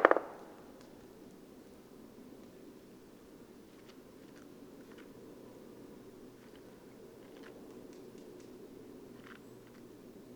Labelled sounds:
Eurasian Three-toed Woodpecker (Picoides tridactylus)
- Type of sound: drumming